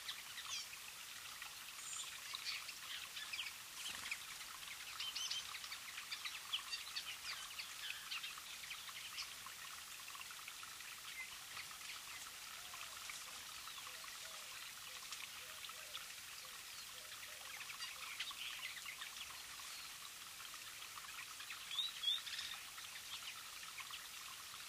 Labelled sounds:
Common Linnet (Linaria cannabina)